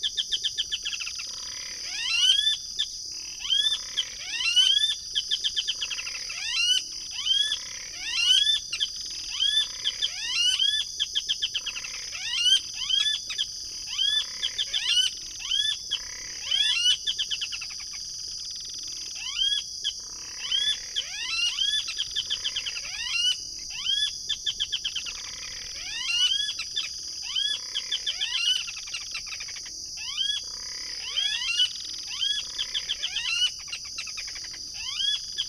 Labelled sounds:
Blackish Rail (Pardirallus nigricans)
- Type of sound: song